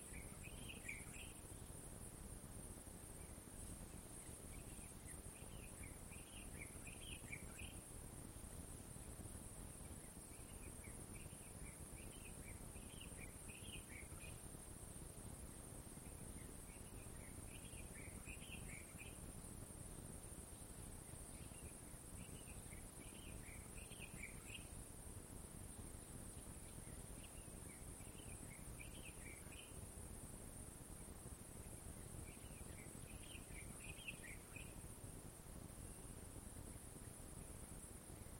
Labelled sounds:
White-browed Robin-Chat (Cossypha heuglini)
- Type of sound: song